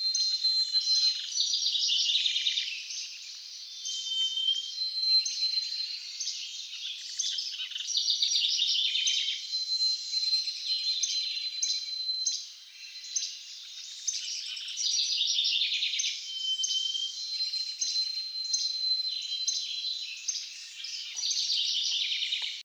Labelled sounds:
House Wren (Troglodytes aedon)
- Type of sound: song